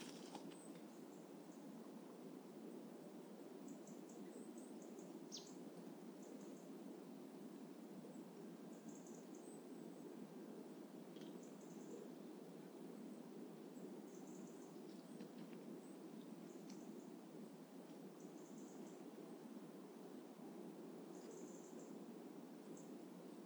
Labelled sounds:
Marsh Tit (Poecile palustris)
- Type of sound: call